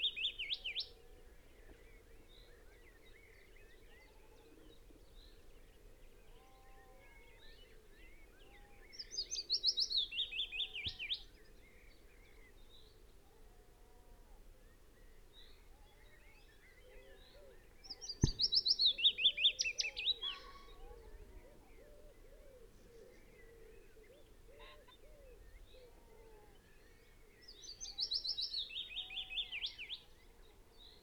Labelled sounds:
Willow Warbler (Phylloscopus trochilus)
- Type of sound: song